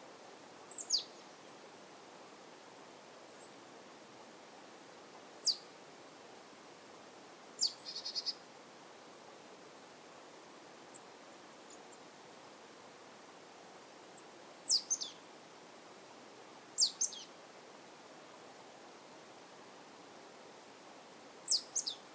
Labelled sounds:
Marsh Tit (Poecile palustris)